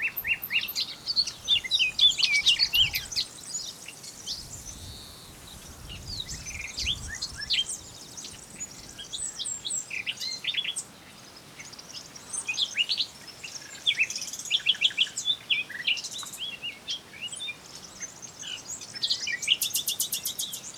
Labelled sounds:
Common Nightingale (Luscinia megarhynchos)
- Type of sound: song